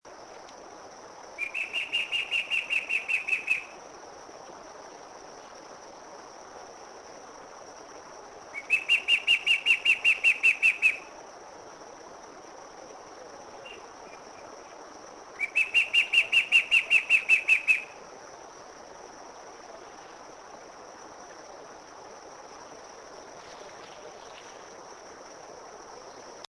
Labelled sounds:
Western Fire-eye (Pyriglena maura)
- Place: Manu Road, Peru
- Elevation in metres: 1500
- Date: 2011-06-10 8:00